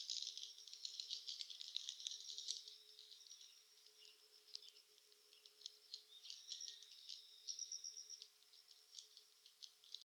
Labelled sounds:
Himalayan Swiftlet (Aerodramus brevirostris)